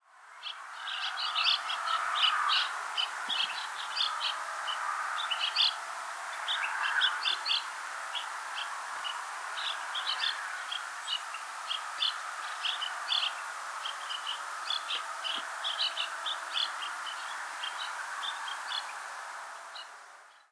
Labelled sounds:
American Cliff Swallow (Petrochelidon pyrrhonota)
- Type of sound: flight call
- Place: Cantwell, Matanuska-Susitna, Alaska, United States
- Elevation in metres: 650
- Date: 2023-08-04 11:00